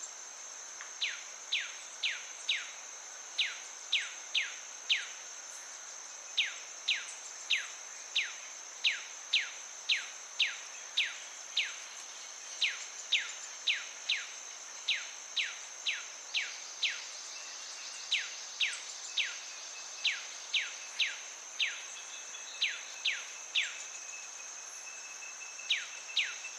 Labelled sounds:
Red-eyed Puffback (Dryoscopus senegalensis)
- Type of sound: song